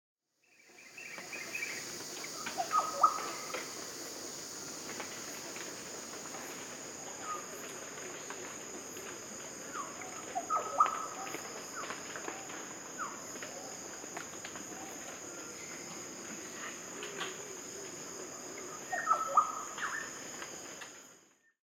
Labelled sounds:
Dusky-brown Oriole (Oriolus phaeochromus)
- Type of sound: song
- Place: Weda, Central Halmahera, North Maluku, Indonesia
- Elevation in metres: 80
- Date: 2019-09-01 08:00